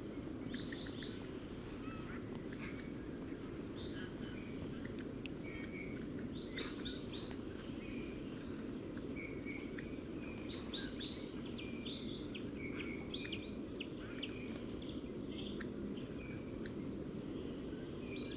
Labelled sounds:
Hawfinch (Coccothraustes coccothraustes)